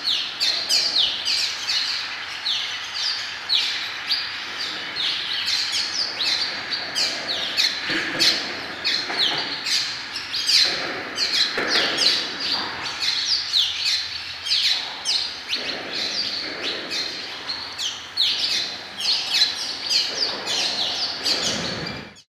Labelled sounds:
Cave Swallow (Petrochelidon fulva)